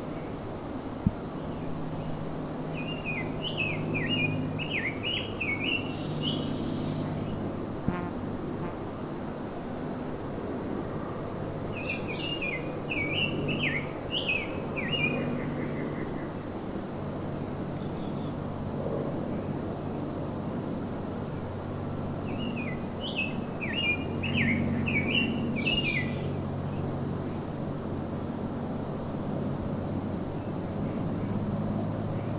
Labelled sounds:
Black-headed Grosbeak (Pheucticus melanocephalus)
- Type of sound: song